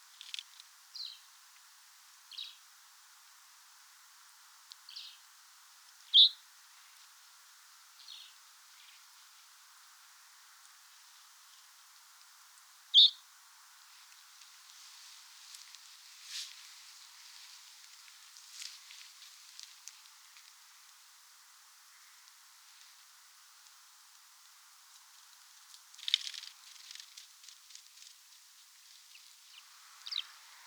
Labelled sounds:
Common Reed Bunting (Emberiza schoeniclus)